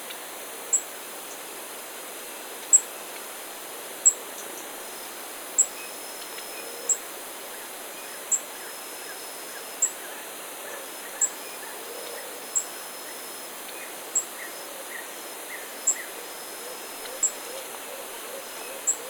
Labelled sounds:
Midget Flowerpecker (Dicaeum aeneum)
- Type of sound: call